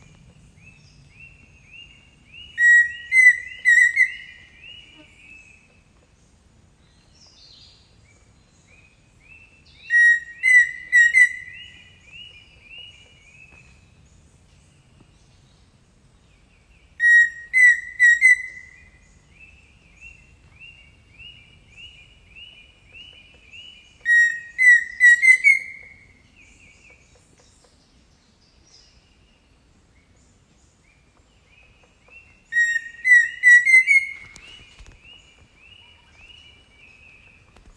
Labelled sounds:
Pheasant Cuckoo (Dromococcyx phasianellus)
- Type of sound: song
- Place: Pipeline Road, Soberania National Park, Panama
- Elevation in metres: 70
- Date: 2020-03-04 09:02